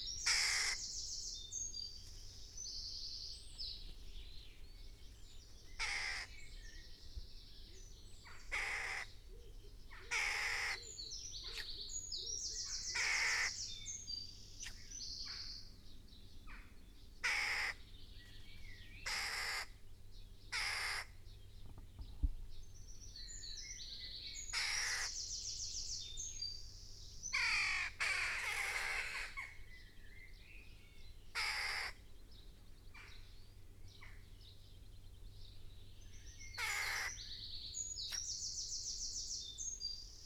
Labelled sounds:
Western Jackdaw (Coloeus monedula)
- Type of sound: call